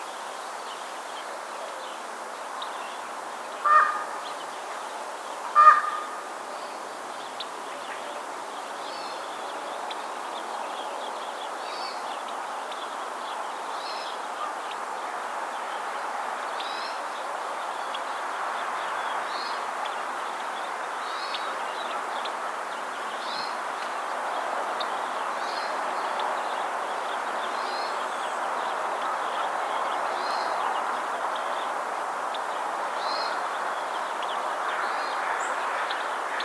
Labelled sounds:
Purple Finch (Haemorhous purpureus)